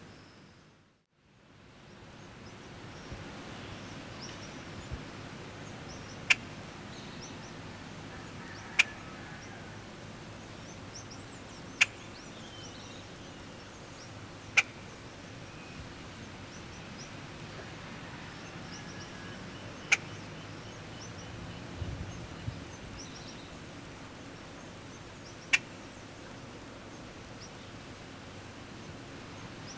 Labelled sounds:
Great-tailed Grackle (Quiscalus mexicanus)